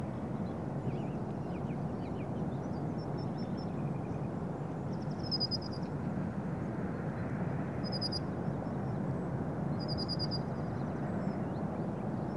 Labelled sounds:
Dunnock (Prunella modularis)
- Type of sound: call
- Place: Ballyvoge, Cork, County Cork, Ireland
- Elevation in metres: 50
- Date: 2022-03-02 07:00